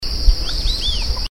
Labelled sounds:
White-faced Whistling Duck (Dendrocygna viduata)
- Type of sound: call
- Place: Pq. Ecologico do Guarapiranga, São Paulo, SP, Brazil
- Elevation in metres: 750
- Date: 2010-12-01 10:00
- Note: FNJV 30255